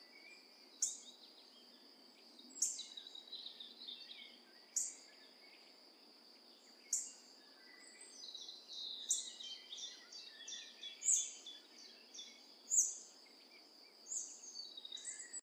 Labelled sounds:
Hawfinch (Coccothraustes coccothraustes)
- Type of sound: call
- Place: Dahme-Spreewald (near Königs Wusterhausen), Brandenburg, Germany
- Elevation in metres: 40
- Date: 2022-05-17 13:12